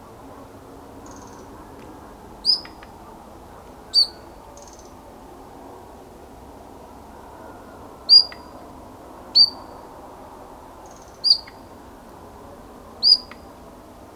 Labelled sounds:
Common Chiffchaff (Phylloscopus collybita)
- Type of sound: call